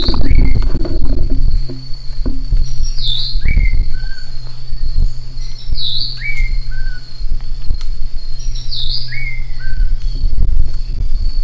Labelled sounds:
White-breasted Wood Wren (Henicorhina leucosticta)
- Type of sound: song
- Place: Sabanalarga, Antioquia, Colombia
- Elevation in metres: 1000
- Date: 2017-06-15 06:30